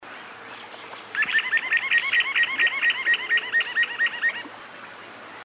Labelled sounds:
Pied Plover (Hoploxypterus cayanus)
- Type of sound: song
- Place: Rio Araguaia, Santana do Araguaia, Pará, Brazil
- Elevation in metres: 170
- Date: 2004-05-10 09:02
- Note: DCB 476-2g